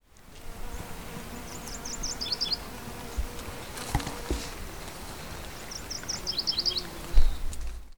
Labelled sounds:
MacGillivray's Warbler (Geothlypis tolmiei)
- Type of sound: song
- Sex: male
- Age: adult
- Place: Island Lake, Elko County, Nevada, United States
- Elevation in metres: 2900
- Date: 2018-07-28 10:00